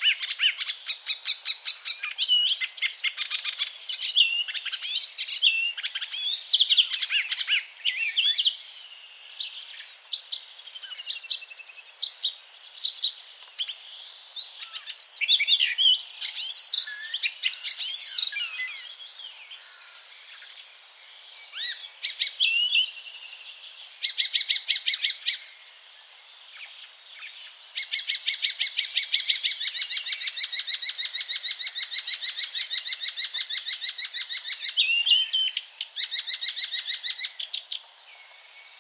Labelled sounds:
Icterine Warbler (Hippolais icterina)
- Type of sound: song